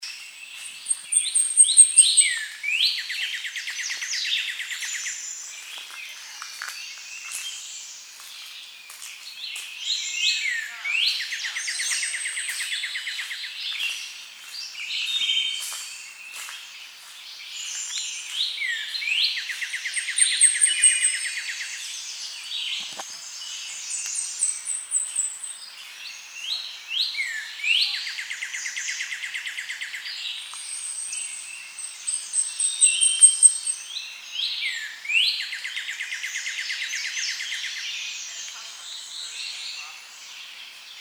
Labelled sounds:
Blackpoll Warbler (Setophaga striata)
- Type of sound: song
- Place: Garret Mountain Reservation, Passaic Co., NJ, United States
- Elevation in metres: 100
- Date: 2012-05-16 10:33
- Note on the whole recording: Natural song from unseen bird about 15m up in subcanopy of mixed deciduous forest. A slow-paced song